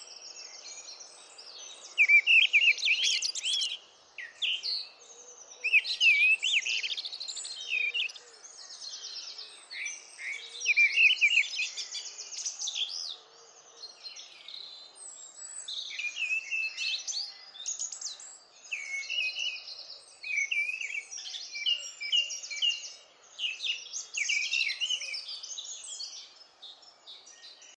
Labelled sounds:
Mistle Thrush (Turdus viscivorus)
- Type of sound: song